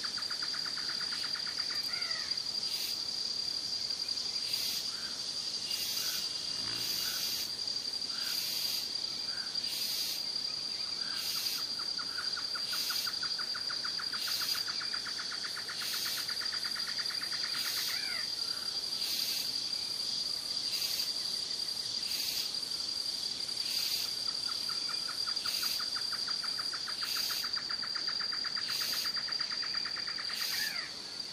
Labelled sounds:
Great Antshrike (Taraba major)
- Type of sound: song